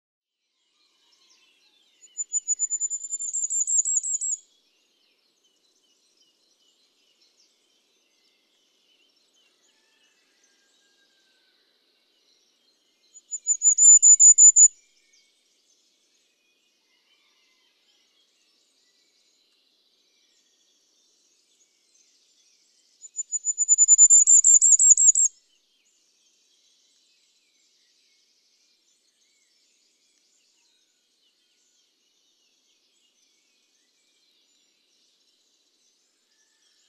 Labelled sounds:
Common Firecrest (Regulus ignicapilla)
- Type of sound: song
- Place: Salir do Porto, Caldas da Rainha, Leiria, Portugal
- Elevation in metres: 80
- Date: 2018-05-08 05:45